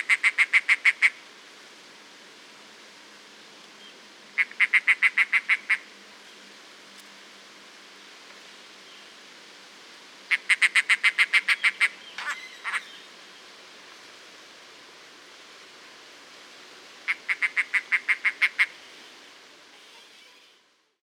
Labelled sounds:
Broad-billed Roller (Eurystomus glaucurus)
- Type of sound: call